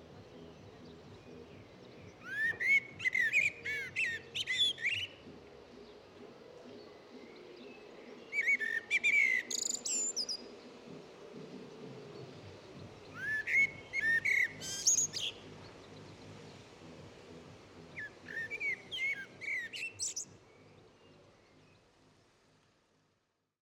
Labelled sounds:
Common Blackbird (Turdus merula)
- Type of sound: song